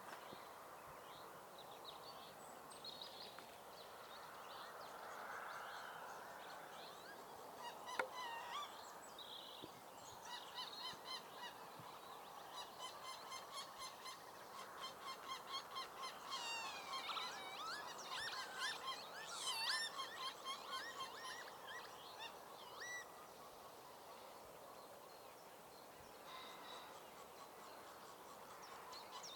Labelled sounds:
Northern Lapwing (Vanellus vanellus)